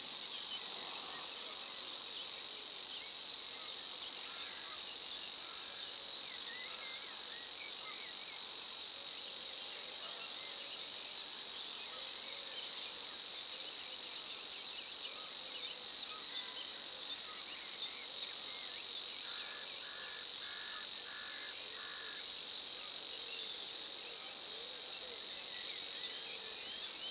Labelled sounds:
Savi's Warbler (Locustella luscinioides)